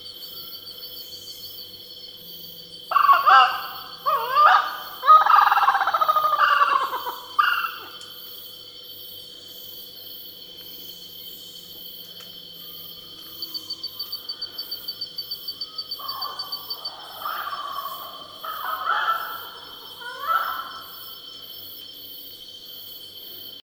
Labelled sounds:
Orange-footed Scrubfowl (Megapodius reinwardt)
- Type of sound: call